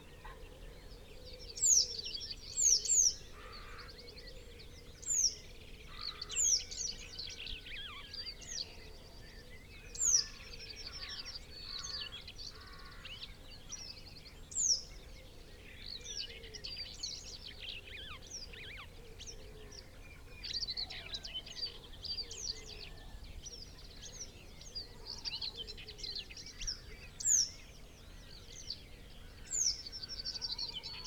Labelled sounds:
Western Yellow Wagtail (Motacilla flava)